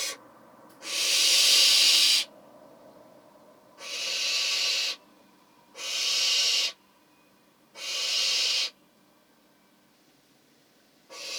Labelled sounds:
Western Barn Owl (Tyto alba)
- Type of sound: begging call